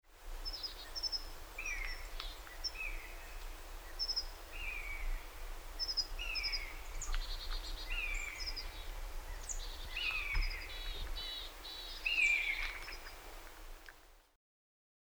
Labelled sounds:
Dunnock (Prunella modularis)
- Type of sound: flight call
- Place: Gmina Dzierzgowo, Mława County, mazowieckie, Poland
- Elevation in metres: 150
- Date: 2018-10-12 07:30